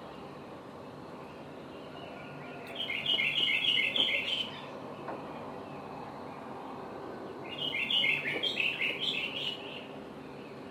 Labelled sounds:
Karoo Thrush (Turdus smithi)
- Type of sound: song